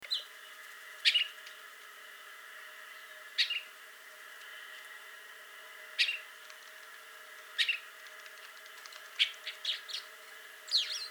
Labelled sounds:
Grey-crowned Rosy Finch (Leucosticte tephrocotis)
- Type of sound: call
- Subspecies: umbrina
- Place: St. Paul Island, Pribilof's, Alaska, United States
- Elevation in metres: 60
- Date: 2015-05-24 09:40